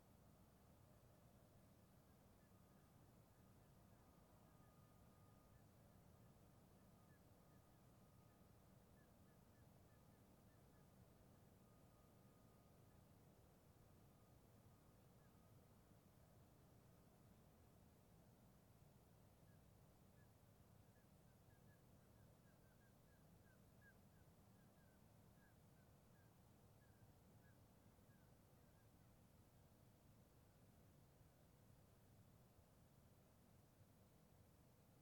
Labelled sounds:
Common Scoter (Melanitta nigra)
- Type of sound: flight call, nocturnal flight call
- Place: Great Britain (near Banbury), Oxfordshire, England, United Kingdom
- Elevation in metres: 100
- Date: 2020-04-05 02:15